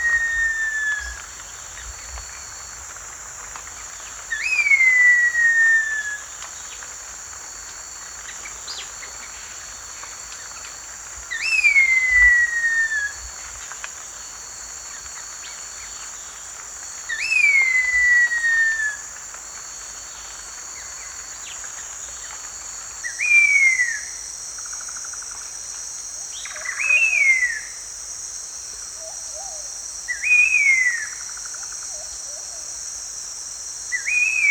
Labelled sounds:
Cinnamon Attila (Attila cinnamomeus)
- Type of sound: song